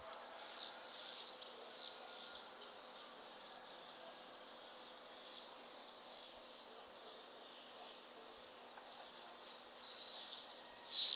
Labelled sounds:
Pallid Swift (Apus pallidus)
- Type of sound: khz